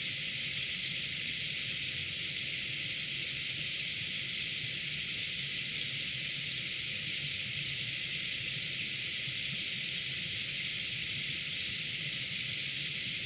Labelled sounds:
White-throated Dipper (Cinclus cinclus)